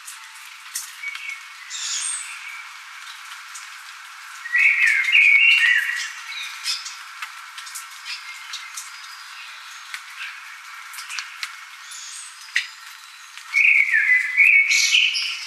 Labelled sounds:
Common Blackbird (Turdus merula)
- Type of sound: song